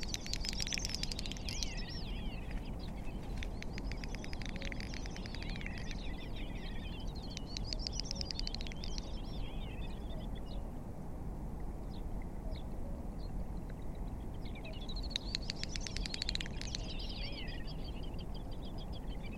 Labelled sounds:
Great Snipe (Gallinago media)